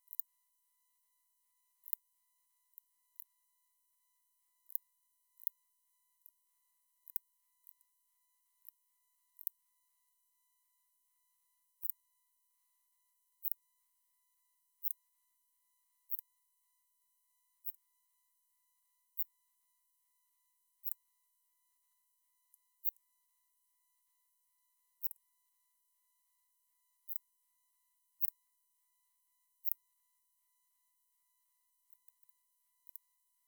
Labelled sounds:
Mediterranean Katydid (Phaneroptera nana)